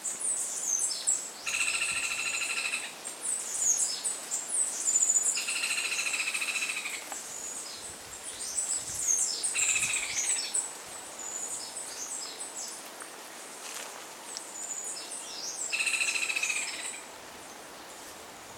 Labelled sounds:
Red-crowned Woodpecker (Melanerpes rubricapillus)
- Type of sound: call